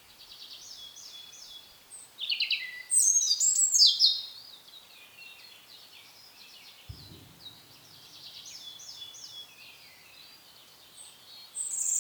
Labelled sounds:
European Robin (Erithacus rubecula)
- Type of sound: song